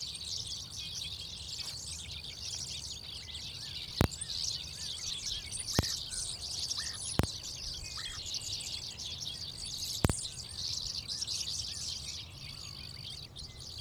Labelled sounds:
Dickcissel (Spiza americana)
- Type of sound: song